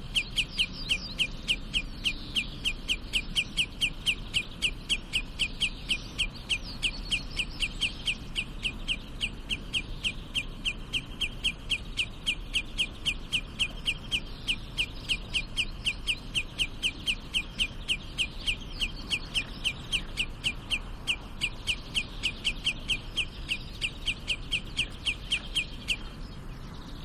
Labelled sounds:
Common Redshank (Tringa totanus)
- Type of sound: alarm call